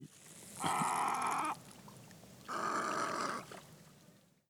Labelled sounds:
Western Reef Heron (Egretta gularis)
- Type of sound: flight call
- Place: Hormozgan Province, Iran
- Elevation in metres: 0
- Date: 2019-12-04 12:30